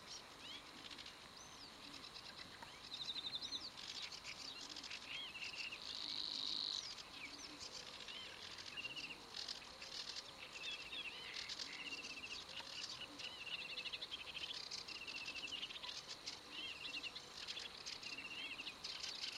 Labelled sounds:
Savi's Warbler (Locustella luscinioides)
- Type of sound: song